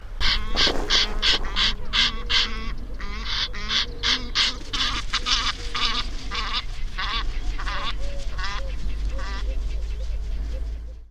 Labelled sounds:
Egyptian Goose (Alopochen aegyptiaca)
- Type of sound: alarm call
- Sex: female, male
- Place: Haut de Saulcy, Lemud, Moselle, Grand Est, France
- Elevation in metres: 220
- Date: 2020-04-11 18:00